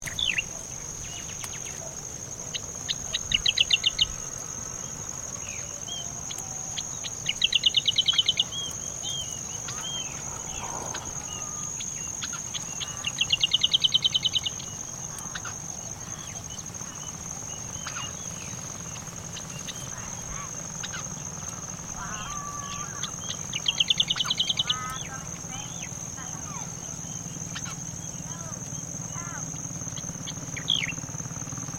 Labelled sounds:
Striated Grassbird (Megalurus palustris)
- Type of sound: call, song
- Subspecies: forbesi
- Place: Luzon; Pampanga Province, Candaba Swamp, Philippines
- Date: 2009-12-06
- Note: Previously published on AVoCet as AV10949. Certainty: 100%. ID determined by: not specifically indicated; recordist normally sees birds recorded and indicates if any question. GPS: recordist's estimate